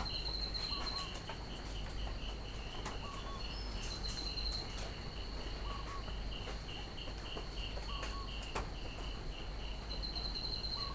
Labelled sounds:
Zebra Dove (Geopelia striata)
- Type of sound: call